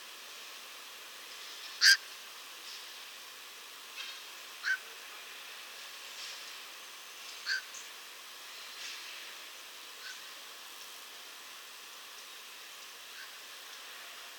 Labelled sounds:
Black-crowned Night Heron (Nycticorax nycticorax)
- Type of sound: nocturnal flight call
- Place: Plaça Vila VNG - Catalunya, Spain
- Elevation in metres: 20
- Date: 2021-04-08 21:19